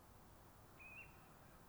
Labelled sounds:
Common Ringed Plover (Charadrius hiaticula)
- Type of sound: flight call
- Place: Thetford, Norfolk, United Kingdom
- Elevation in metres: 10
- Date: 2017-08-14 04:21